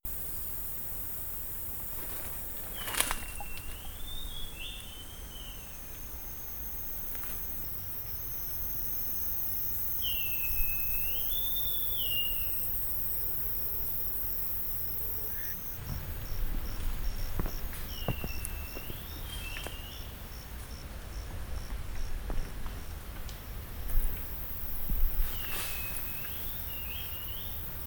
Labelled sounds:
Russet-winged Schiffornis (Schiffornis stenorhyncha)
- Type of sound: song
- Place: Pipeline Road, Soberania National Park, Panama
- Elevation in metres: 70
- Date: 2017-03-09 10:29